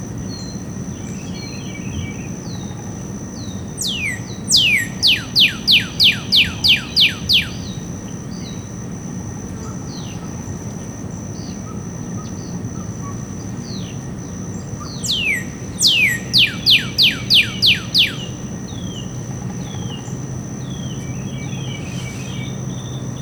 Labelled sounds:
Northern Cardinal (Cardinalis cardinalis)
- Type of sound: call
- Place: CDT United States La Porte, Texas
- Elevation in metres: 4
- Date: 2010-05-31 07:04